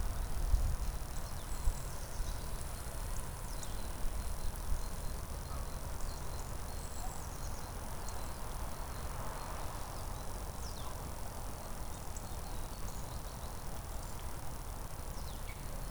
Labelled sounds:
Great Spotted Woodpecker (Dendrocopos major)